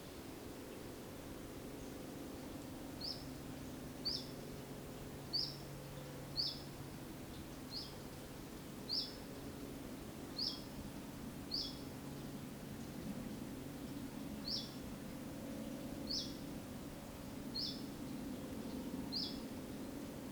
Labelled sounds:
Common Chiffchaff (Phylloscopus collybita)
- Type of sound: call